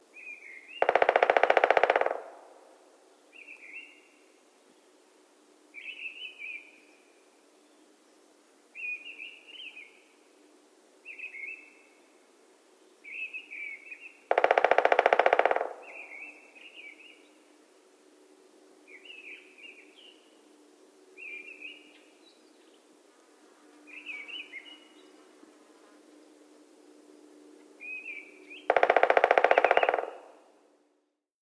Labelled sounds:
Eurasian Three-toed Woodpecker (Picoides tridactylus)
- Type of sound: drumming
- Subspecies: alpinus
- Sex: male
- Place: Grünenbergpass, Bern, Switzerland
- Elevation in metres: 1600
- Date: 2017-04-24 10:00
- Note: Subalpine coniferous (pine & spruce) forest